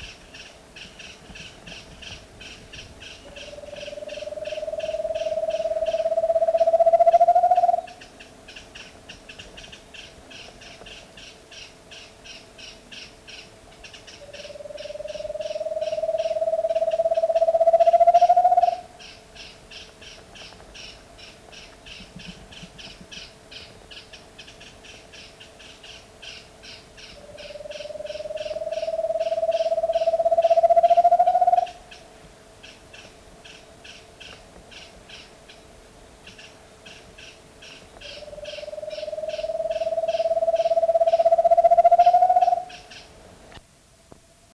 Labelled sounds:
Undulated Antpitta (Grallaria squamigera)
- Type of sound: song